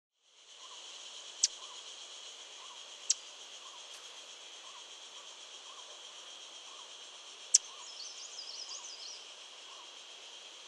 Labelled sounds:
Pygmy Cupwing (Pnoepyga pusilla)